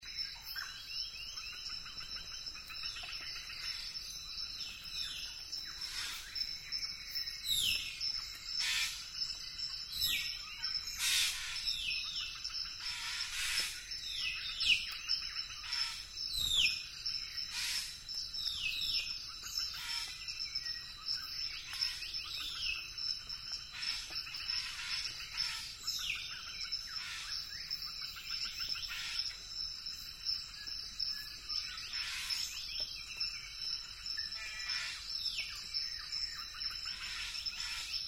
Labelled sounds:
Hair-crested Drongo (Dicrurus hottentottus)
- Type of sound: call
- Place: north of Kawalu, Peleng (site 1), Indonesia
- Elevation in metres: 50
- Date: 2011-06-27 05:30
- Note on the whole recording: taxonomy of Dicrurus in Indonesia and elsewhere in need of review. These birds have white eyes like birds on Sulawesi mainland and strong sheen to wing coverts. I am not 100% sure that the single whistles in the first half of the cut are the drongo. They could possibly be Helmeted Myna